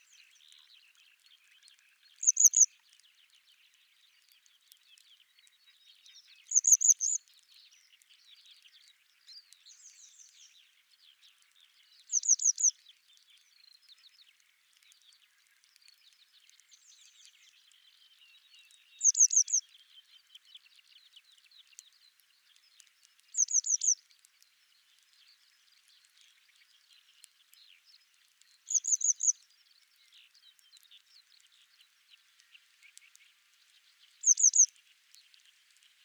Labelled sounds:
Eastern Yellow Wagtail (Motacilla tschutschensis)
- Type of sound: song